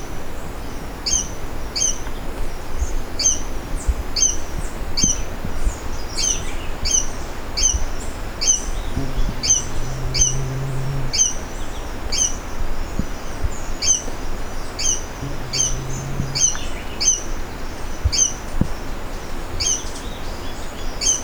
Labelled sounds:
White-whiskered Hermit (Phaethornis yaruqui)
- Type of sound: call
- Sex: male
- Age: adult
- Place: Tobar Donoso (La Bocana de Camumbi) (near Rio Baboso), Tulcan, Carchi, Ecuador
- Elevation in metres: 850
- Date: 2023-12-27 11:26